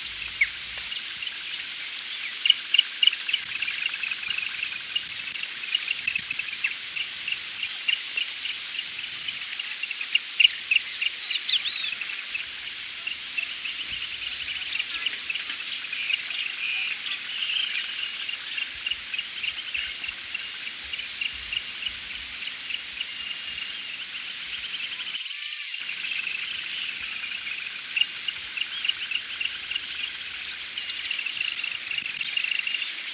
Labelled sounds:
Russet-crowned Crake (Rufirallus viridis)
- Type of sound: call